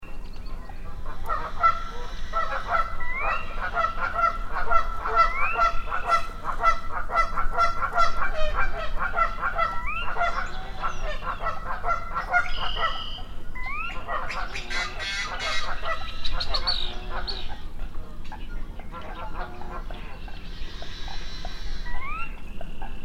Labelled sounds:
Canada Goose (Branta canadensis)
- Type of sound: call, song
- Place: 3 km south of Fishing Lake, SK, Canada
- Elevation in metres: 3
- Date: 2013-05-21 07:23